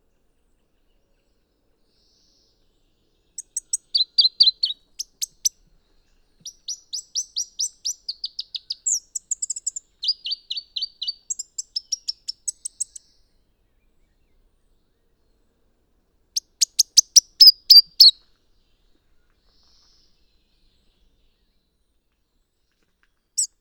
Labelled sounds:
North Island Robin (Petroica longipes)
- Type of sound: song